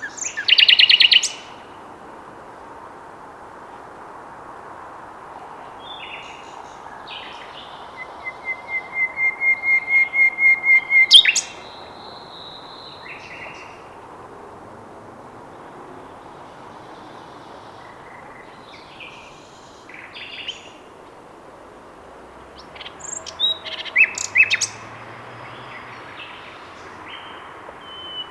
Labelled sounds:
Common Nightingale (Luscinia megarhynchos)
- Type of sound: song